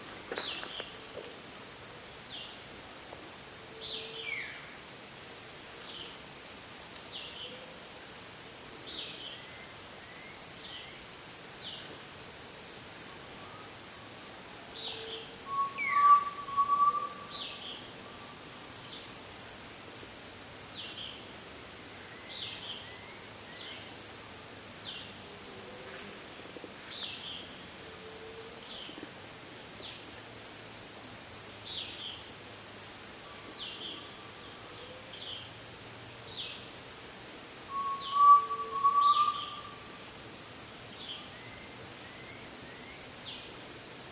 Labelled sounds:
Greenish Elaenia (Myiopagis viridicata)
- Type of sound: call, song
- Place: Parque Estadual Altamiro de Moura Pacheco, Goianápolis, Goiás, Brazil
- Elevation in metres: 800
- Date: 2023-02-04 5:55